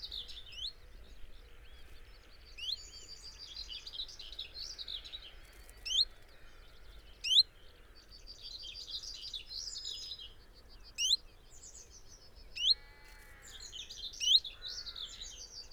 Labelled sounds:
Common Chiffchaff (Phylloscopus collybita)
- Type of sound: call
- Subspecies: collybita
- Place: Ryedale District (near Helperthorpe), North Yorkshire, England, United Kingdom
- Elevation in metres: 80
- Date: 2022-05-31 06:43